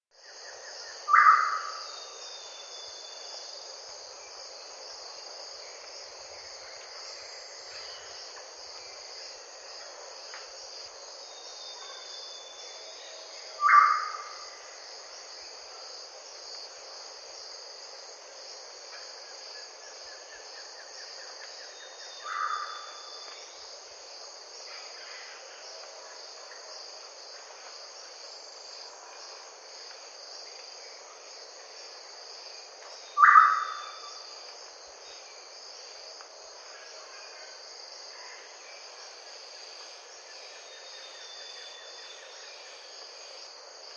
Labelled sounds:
Black-capped Tinamou (Crypturellus atrocapillus)
- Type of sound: song
- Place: Manu Amazonia Lodge, Cuzco, Peru
- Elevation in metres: 200
- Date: 2009-07-21 08:00
- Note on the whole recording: ID certainty 100%. (Archiv. tape 542 side A track 53 seq. A)